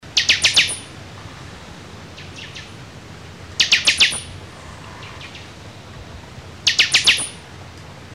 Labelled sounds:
Buffy-fronted Seedeater (Sporophila frontalis)
- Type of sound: song
- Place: Brazil Sítio das Neves, Santos, São Paulo State, Brazil
- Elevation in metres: 10
- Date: 2007-09-25 10:15